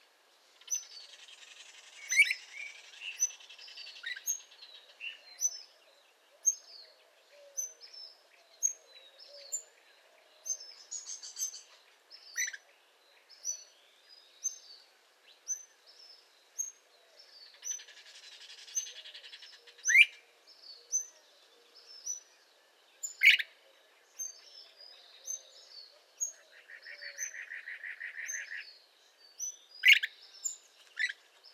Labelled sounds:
Brown-crested Flycatcher (Myiarchus tyrannulus)